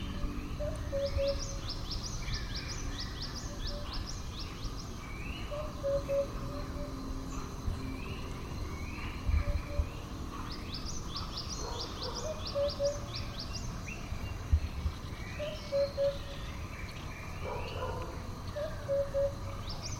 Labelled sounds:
Sunda Cuckoo (Cuculus lepidus)
- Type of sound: song
- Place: Bedugul, Tabanan, Bali, Indonesia
- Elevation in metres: 1400
- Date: 2018-03-22 09:00
- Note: 2 birds answering each other